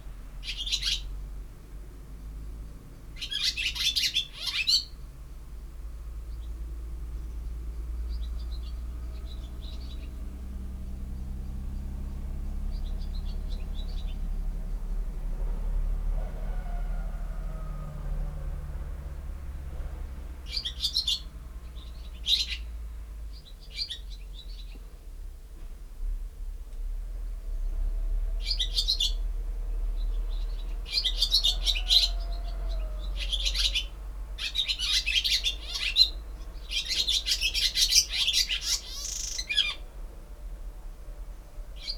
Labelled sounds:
Barn Swallow (Hirundo rustica)
- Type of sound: call